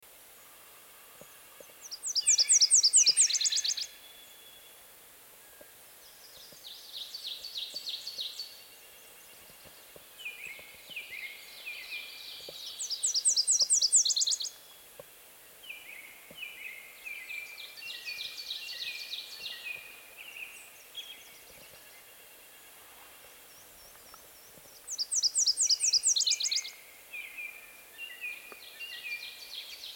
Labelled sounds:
Nashville Warbler (Leiothlypis ruficapilla)
- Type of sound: song
- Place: Bear Head Lake State Park, St. Louis, Minnesota, United States
- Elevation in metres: 460
- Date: 2011-05-16 06:55
- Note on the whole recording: Typical 2-part song. Two cuts from the same bird recorded within minutes of eachother. Singing from high in a tree above our campsite. Low frequencies filtered lightly